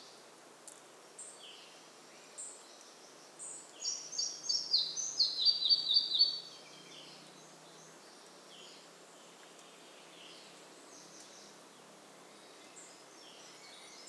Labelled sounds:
Red-breasted Flycatcher (Ficedula parva)
- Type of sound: song